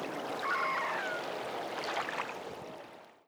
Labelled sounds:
Black-headed Gull (Chroicocephalus ridibundus)
- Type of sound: call
- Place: Kasai Rinkai Park, Japan
- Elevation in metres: 10
- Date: 2023-12-27 11:30